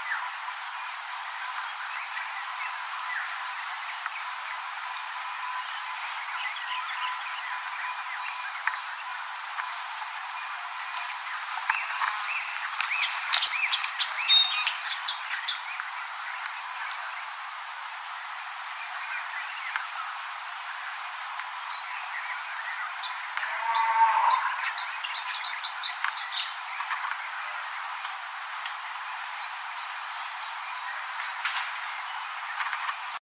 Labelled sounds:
Sharpe's Starling (Poeoptera sharpii)